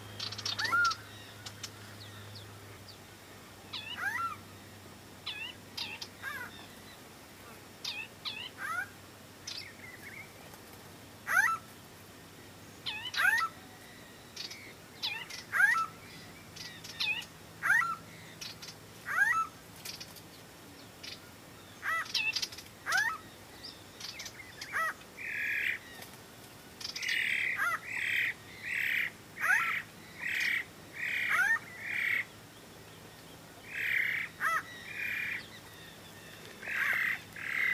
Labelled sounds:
Barred Antshrike (Thamnophilus doliatus)
- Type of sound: call